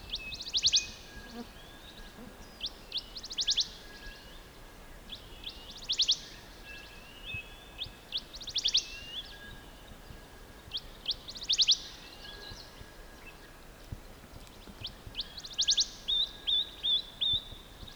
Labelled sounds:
Wailing Cisticola (Cisticola lais)
- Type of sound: call